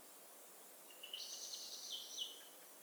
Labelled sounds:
Common Blackbird (Turdus merula)
- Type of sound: alarm call
- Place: Bobingen / Schwettinger -in Bayern, Germany
- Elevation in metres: 516
- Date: 2020-10-22